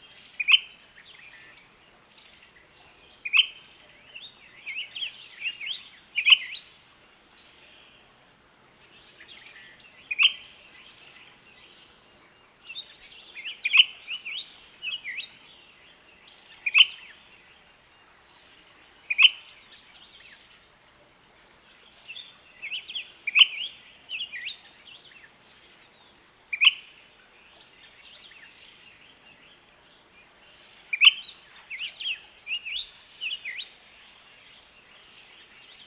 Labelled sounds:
Ash-throated Flycatcher (Myiarchus cinerascens)
- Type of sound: call